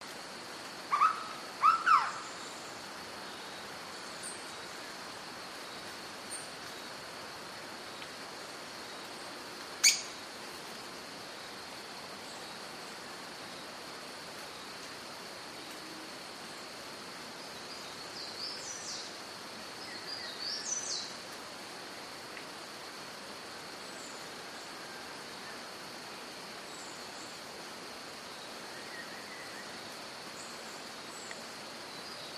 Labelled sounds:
Hooded Berryeater (Carpornis cucullata)
- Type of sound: song
- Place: Salvador do Sul, Rio Grande do Sul, Brazil
- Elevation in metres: 500
- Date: 2013-03-01 16:30